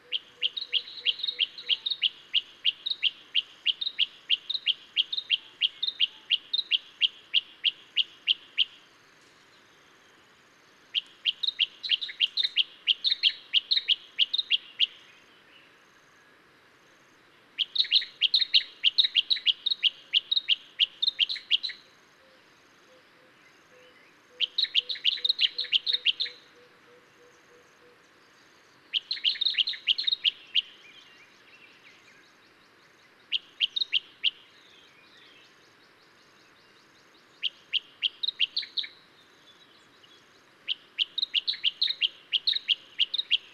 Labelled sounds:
Brown-headed Apalis (Apalis alticola)
- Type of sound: song